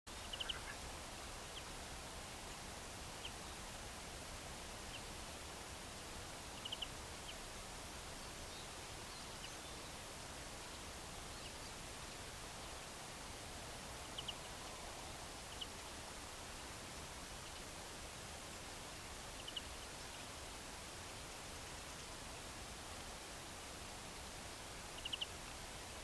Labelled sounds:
European Greenfinch (Chloris chloris)
- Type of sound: call
- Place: arroyo algarbe, hinojos, huelva, andalucía, Spain
- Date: 2015-11-27
- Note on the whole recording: El lugar es un arroyo, ahora seco, en el que hay todo un mosaico de ecosistemas. La mayor parte de la cobertura vegetal originaria ha sido eliminada pero todavía quedan algunas zonas de eneal, tarajal y bosquetes de álamos enormes. Más lejos hay manchas de cultivos, pinares, incluso algunos bosques de quercíneas